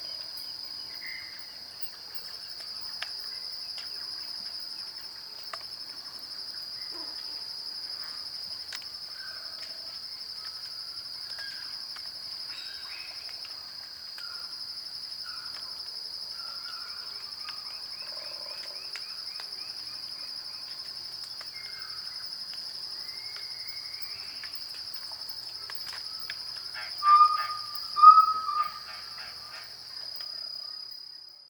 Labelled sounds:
Undulated Tinamou (Crypturellus undulatus)
- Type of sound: song